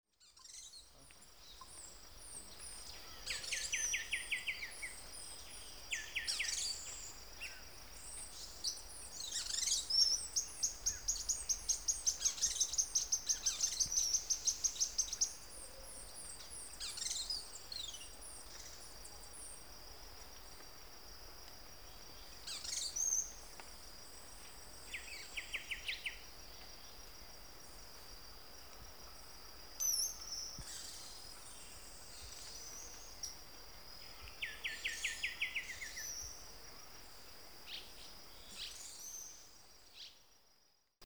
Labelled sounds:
White-winged Becard (Pachyramphus polychopterus)
- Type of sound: song
- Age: adult
- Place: APA Alto Iguaçu, ReBio Tinguá, Xerém, Duque de Caxias, RJ, Brazil
- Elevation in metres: 60
- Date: 2020-11-06 07:12